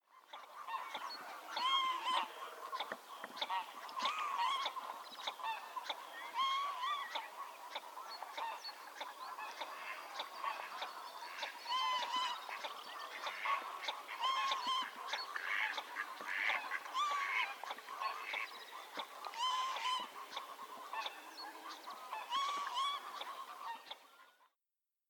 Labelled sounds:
Northern Shoveler (Spatula clypeata)
- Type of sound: call, song
- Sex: male
- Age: adult
- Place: Angarnsjöängen, Vallentuna Municipality, Stockholms län, Sweden
- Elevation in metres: 10
- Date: 2021-05-01 08:00
- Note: Male in display